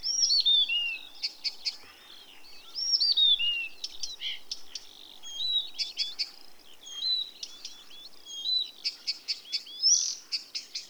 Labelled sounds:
Blyth's Reed Warbler (Acrocephalus dumetorum)